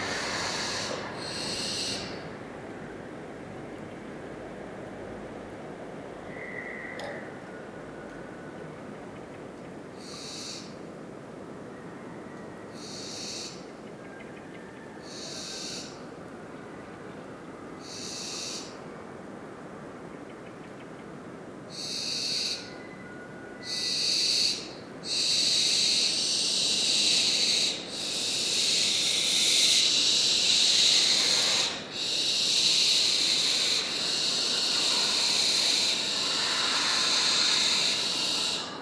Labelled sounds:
Western Barn Owl (Tyto alba)